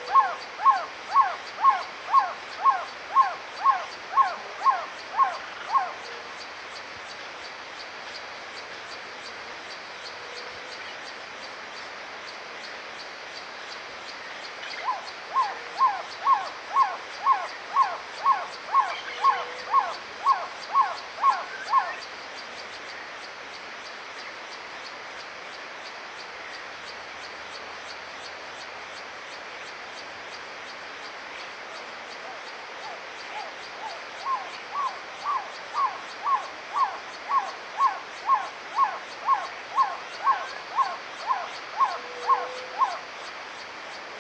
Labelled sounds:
Black-tailed Trogon (Trogon melanurus)
- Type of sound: song